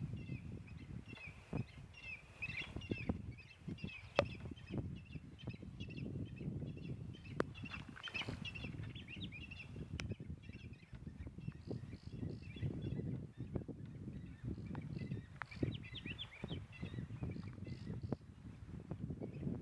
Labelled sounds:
Orange River Francolin (Scleroptila gutturalis)
- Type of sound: song